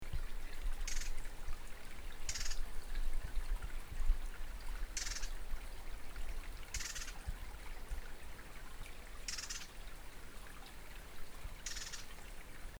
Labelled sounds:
Lesser Whitethroat (Curruca curruca)
- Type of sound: call
- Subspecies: blythi
- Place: Swinister (near Sandwick), Shetland Islands, Scotland, United Kingdom
- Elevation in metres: 30
- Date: 2021-09-06 09:00
- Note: Calls from migrant along burn